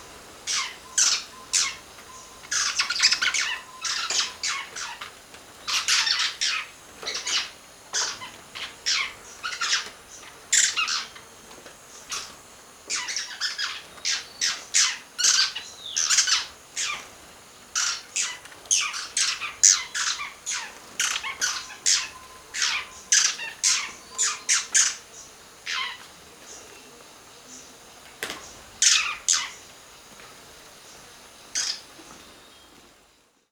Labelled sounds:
Plume-toed Swiftlet (Collocalia affinis)
- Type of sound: call